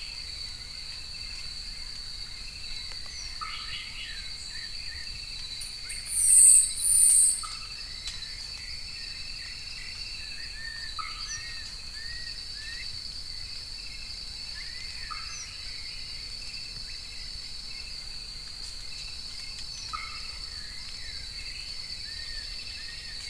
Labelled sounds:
Pectoral Sparrow (Arremon taciturnus)
- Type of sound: song